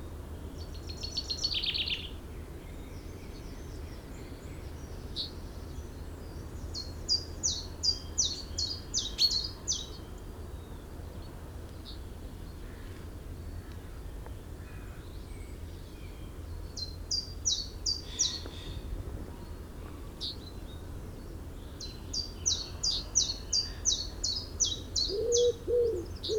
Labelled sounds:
Common Chiffchaff (Phylloscopus collybita)
- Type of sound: song